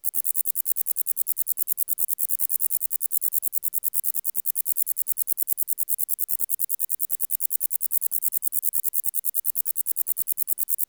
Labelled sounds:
Croatian Meadow Bush-cricket (Bicolorana kraussi)
- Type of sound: calling song